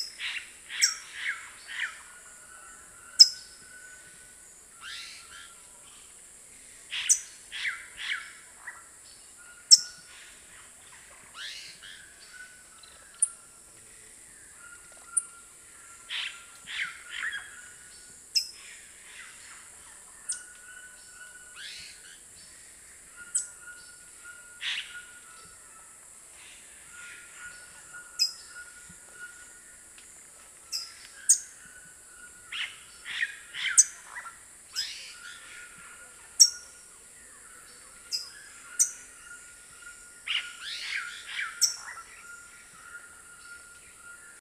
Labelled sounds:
Masked Crimson Tanager (Ramphocelus nigrogularis)
- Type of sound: call